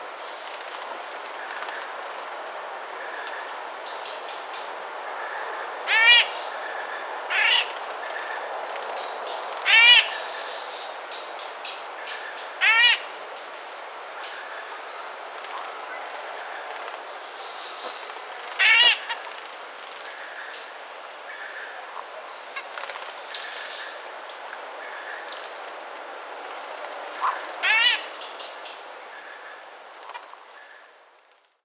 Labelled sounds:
Grey-eyed Bulbul (Iole propinqua)
- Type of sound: call